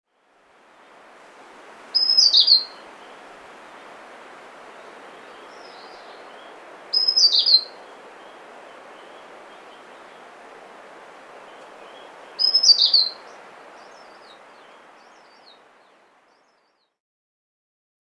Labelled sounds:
Chestnut-headed Tesia (Cettia castaneocoronata)
- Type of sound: song
- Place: Mount Fansipan, Vietnam
- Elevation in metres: 2800